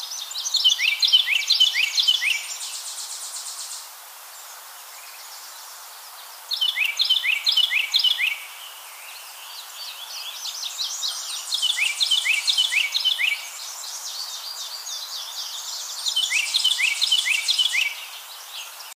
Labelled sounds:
Carolina Wren (Thryothorus ludovicianus)
- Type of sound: song